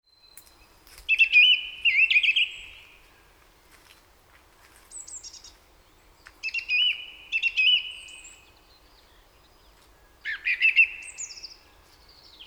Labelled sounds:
Song Thrush (Turdus philomelos)
- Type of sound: song
- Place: Gmina Lipowiec Kościelny, mławski, mazowieckie, Poland
- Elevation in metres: 170
- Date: 2017-03-17 06:30